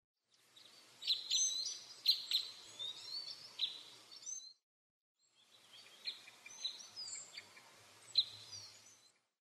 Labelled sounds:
Red Crossbill (Loxia curvirostra)
- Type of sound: flight call
- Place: Vänge-Östfora, Uppland, Sweden
- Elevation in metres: 50
- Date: 2011-07-02 06:45
- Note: Type X flight calls